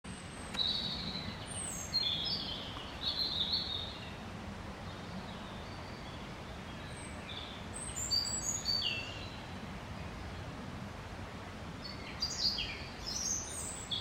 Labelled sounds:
European Robin (Erithacus rubecula)
- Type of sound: song
- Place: Wilhelmshaven, Niedersachsen, Rüstringer Stadtpark, Germany
- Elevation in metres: 4
- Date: 2014-05-22 21:30